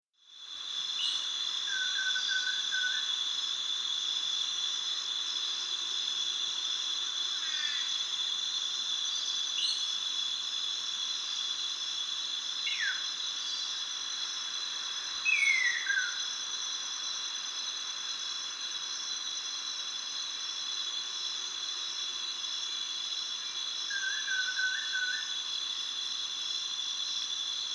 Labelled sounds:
Long-tailed Manakin (Chiroxiphia linearis)
- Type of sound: call
- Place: Las Heliconias Lodge, Alajuela, Costa Rica
- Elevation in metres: 800
- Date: 2010-03-24 17:20